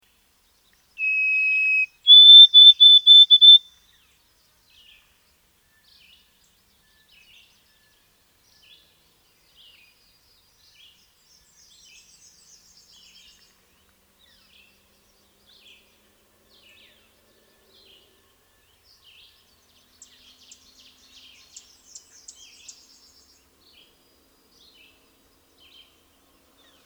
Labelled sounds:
White-throated Sparrow (Zonotrichia albicollis)
- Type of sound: song
- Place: Pondicherry Wildlife Refuge, Coos Co., New Hampshire, United States
- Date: 2010-05-25 07:40